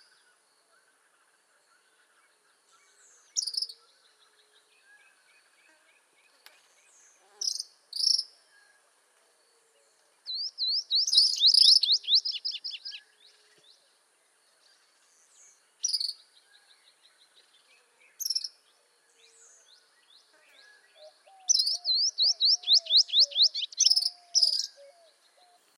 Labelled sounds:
Cinnamon-rumped Seedeater (Sporophila torqueola)
- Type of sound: song